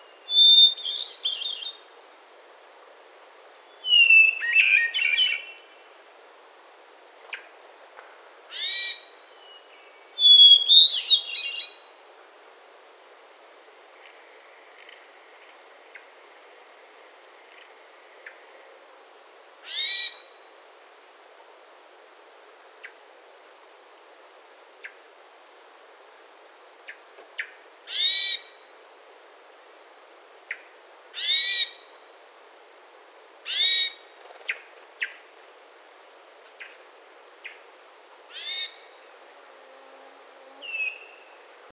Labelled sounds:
Hermit Thrush (Catharus guttatus)